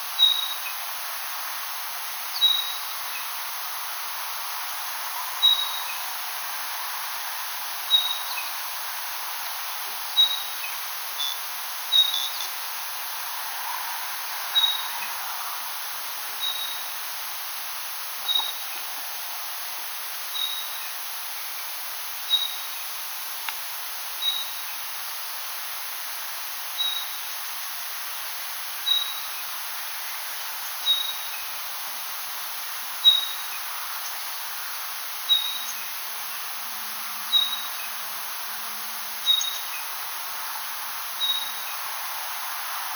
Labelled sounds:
Spotted Pardalote (Pardalotus punctatus)
- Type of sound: song